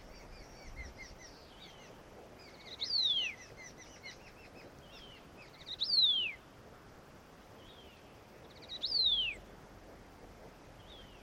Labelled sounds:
Streaked Laughingthrush (Trochalopteron lineatum)